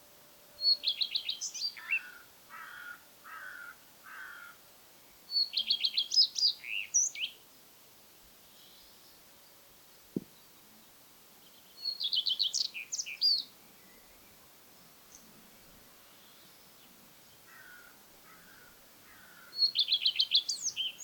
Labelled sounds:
Common Redstart (Phoenicurus phoenicurus)
- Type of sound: song